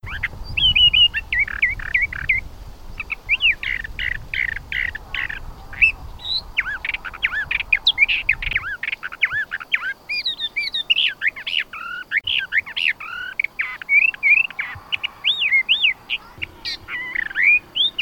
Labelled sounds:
Eastern Orphean Warbler (Curruca crassirostris)
- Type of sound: song
- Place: Yahyalı, Kayseri, Turkey
- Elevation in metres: 1300
- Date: 2018-05-04 18:00